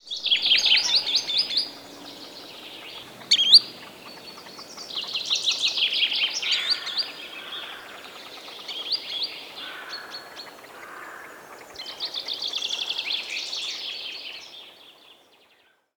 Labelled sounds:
Green Sandpiper (Tringa ochropus)
- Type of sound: flight call
- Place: Östersundom, Helsinki, Uusimaa, Finland
- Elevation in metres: 0
- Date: 2021-04-18 07:15